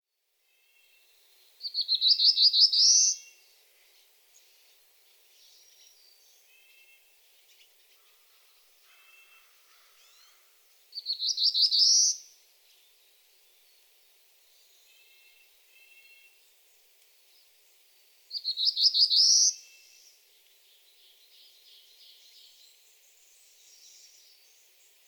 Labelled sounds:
Black-throated Blue Warbler (Setophaga caerulescens)
- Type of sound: song
- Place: Baie Sainte Marguerite, Saguenay, Quebec, Canada
- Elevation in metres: 30
- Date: 2007-05-24 09:16